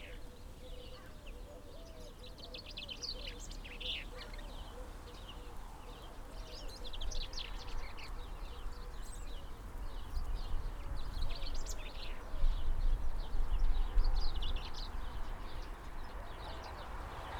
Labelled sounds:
Common Chaffinch (Fringilla coelebs)